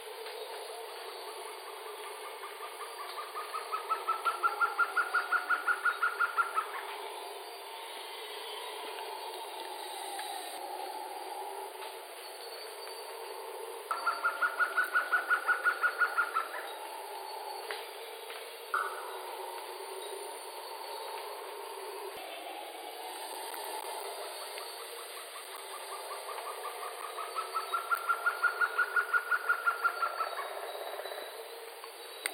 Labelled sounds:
Guianan Trogon (Trogon violaceus)
- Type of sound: song
- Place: Saracá-Taquera National Forest, Porto Trombetas, PA, Brazil
- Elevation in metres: 70
- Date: 2014-05-13 08:00
- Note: A Trogon in a Terra firme/white-sand campina transition area